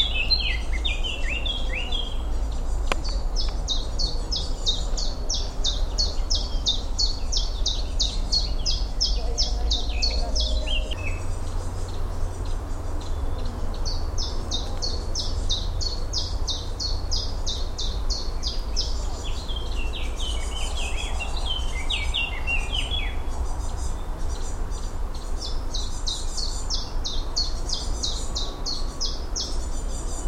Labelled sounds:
Common Chiffchaff (Phylloscopus collybita)